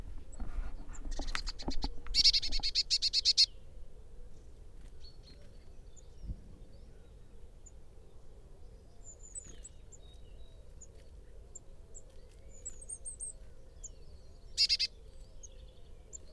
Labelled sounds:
Eurasian Blue Tit (Cyanistes caeruleus)
- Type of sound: call
- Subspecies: obscurus
- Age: adult
- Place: Ryedale District (near West Lutton), North Yorkshire, England, United Kingdom
- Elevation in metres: 80
- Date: 2023-01-28 07:15
- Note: Blue tit call ... song ... not edited ... background noise